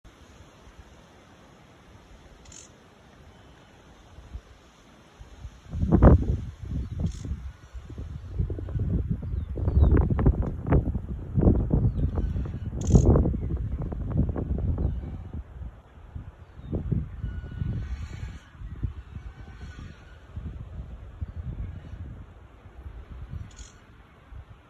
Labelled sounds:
Blyth's Reed Warbler (Acrocephalus dumetorum)
- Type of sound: alarm call
- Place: Gamla hamnen, Örskär, Östhammar Municipality, Uppsala län, Sweden
- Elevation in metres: 0
- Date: 2020-06-06 15:30
- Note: Calling bird from patch of Sea Buckthorn. A Blyth´s had been singing from this location earlier in the day, but only briefly seen on this occasion so perhaps other Acro cannot be ruled out 100%. Also a more plain Acro "teck" heard initially from the same bird (not in this recording) before it switched to this call